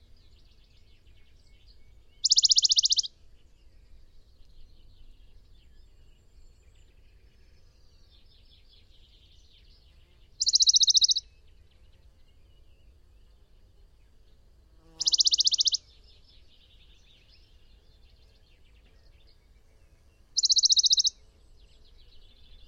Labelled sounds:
Western Bonelli's Warbler (Phylloscopus bonelli)
- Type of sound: song